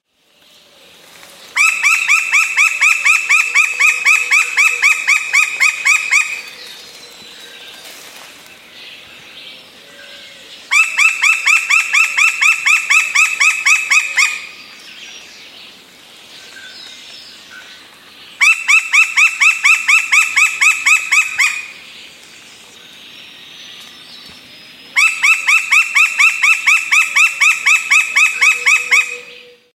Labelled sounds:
Helmeted Woodpecker (Celeus galeatus)
- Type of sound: song
- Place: Intervales State Park, São Paulo, Brazil
- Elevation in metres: 850
- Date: 2016-11-23 07:00